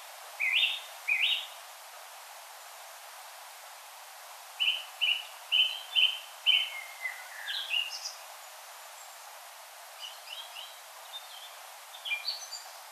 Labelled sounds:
Song Thrush (Turdus philomelos)
- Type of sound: song